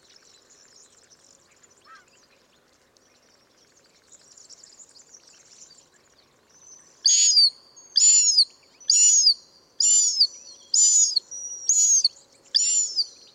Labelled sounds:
Western Marsh Harrier (Circus aeruginosus)